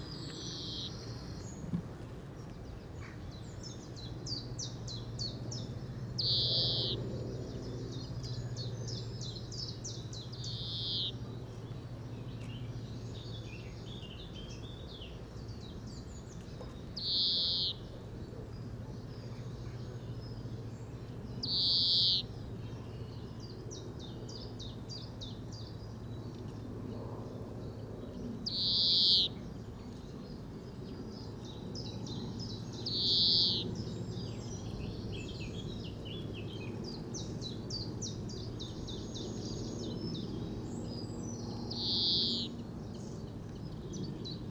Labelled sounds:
European Greenfinch (Chloris chloris)
- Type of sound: call
- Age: adult
- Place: Great Britain (near Saint Mellons), Cardiff, Wales, United Kingdom
- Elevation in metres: 10
- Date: 2024-03-30 09:28